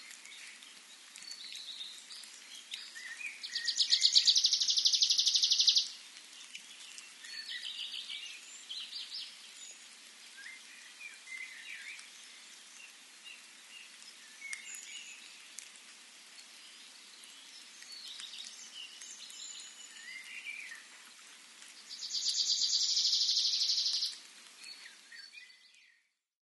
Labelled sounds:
Tree Pipit (Anthus trivialis)
- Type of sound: song